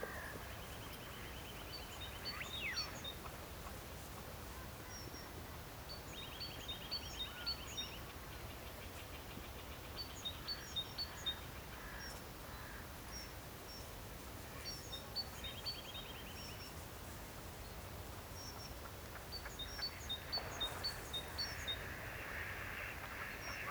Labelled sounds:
Eurasian Wigeon (Mareca penelope)
- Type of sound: call
- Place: Bratislava, Bratislava IV, Bratislava Region, Slovakia
- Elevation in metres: 140
- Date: 2023-02-11 12:00
- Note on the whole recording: flocks on the river, cloudy, +7 degrees Celsius, the Morava river, high-passed